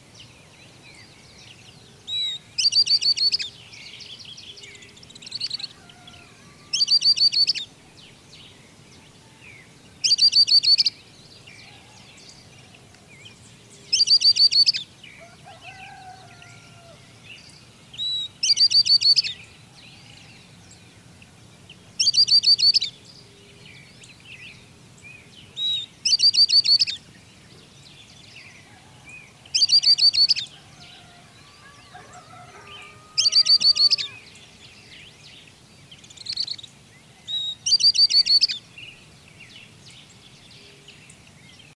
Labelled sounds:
Southern Beardless Tyrannulet (Camptostoma obsoletum)
- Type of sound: dawn song